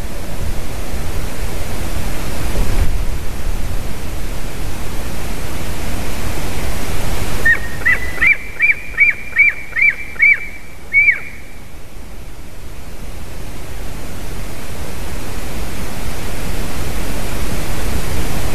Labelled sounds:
White-tailed Eagle (Haliaeetus albicilla)